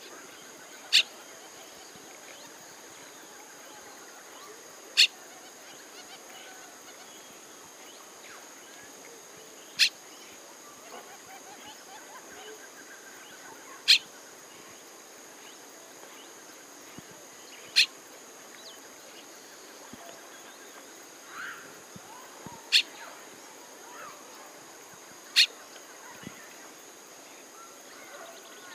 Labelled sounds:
Red-breasted Blackbird (Leistes militaris)
- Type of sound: call
- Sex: male
- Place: Reserva Natural Palmarí, Rio Javarí, AM, Brazil
- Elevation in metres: 80
- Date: 2018-08-17 17:00